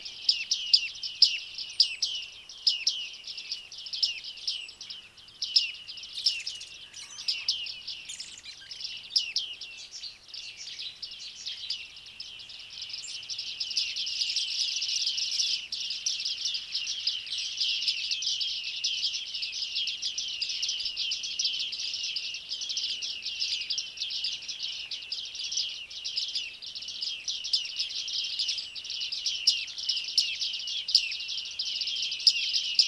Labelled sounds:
Bearded Reedling (Panurus biarmicus)
- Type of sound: call
- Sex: female, male
- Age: adult
- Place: Westhay Moor, Somerset, England, United Kingdom
- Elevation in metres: 0
- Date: 2020-10-01 09:36
- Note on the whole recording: Groups of up to 25 Bearded Tits foraging together and perching in reeds and scrub on the side of a reedbed. At times they all fly up and "erupt" out of the reeds together making constant calls before landing again in a different part of the reedbed. Recorded with an Olympus LS-12 and Sennheiser ME66 handheld. Moderately edited below 2000 Hz to remove distant road noise